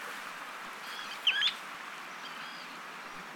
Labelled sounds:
Semipalmated Plover (Charadrius semipalmatus)
- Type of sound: call
- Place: Plymouth Beach, Plymouth, Plymouth County, Massachusetts, United States
- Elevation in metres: 0
- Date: 2010-07-21